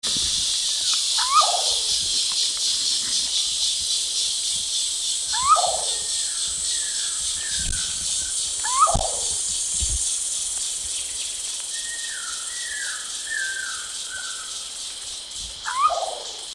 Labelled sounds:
Coquerel's Coua (Coua coquereli)
- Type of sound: song
- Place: Ankarafantsika National Park, Mahajanga Province, Madagascar
- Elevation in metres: 180
- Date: 2013-12-04 10:00